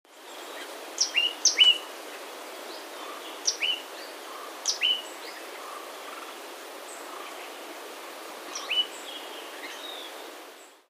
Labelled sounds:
Common Tailorbird (Orthotomus sutorius)
- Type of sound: call
- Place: Idukki (near Pallivasal), Kerala, India
- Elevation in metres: 1600
- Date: 2006-02-13 10:00